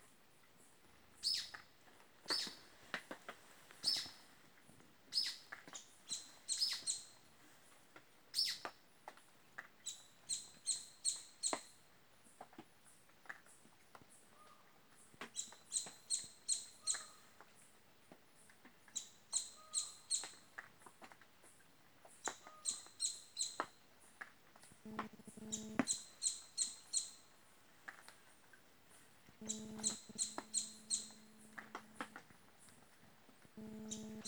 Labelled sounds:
Streak-capped Treehunter (Thripadectes virgaticeps)
- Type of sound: song